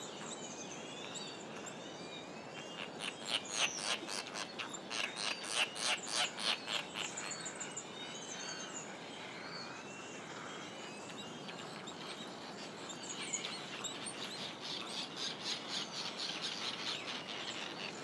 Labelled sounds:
White Tern (Gygis alba)
- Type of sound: call